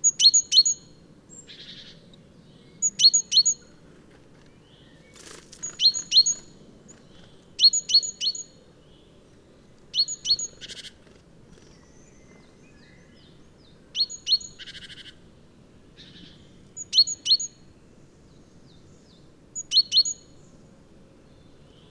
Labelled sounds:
Great Tit (Parus major)
- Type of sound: call